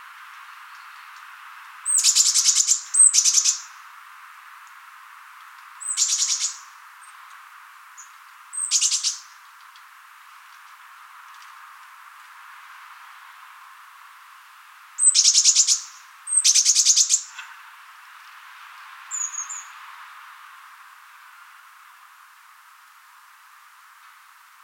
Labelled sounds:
Eurasian Blue Tit (Cyanistes caeruleus)
- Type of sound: call